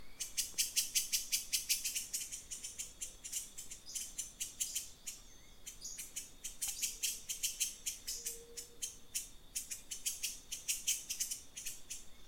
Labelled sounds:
Red-crowned Ant Tanager (Habia rubica)
- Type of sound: call
- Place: Botucatu, São Paulo, Brazil
- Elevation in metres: 850
- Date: 2018-05-26 09:00